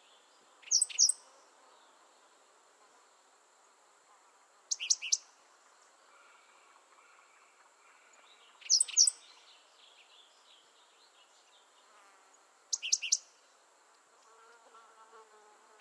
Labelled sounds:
Five-striped Sparrow (Amphispizopsis quinquestriata)
- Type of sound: song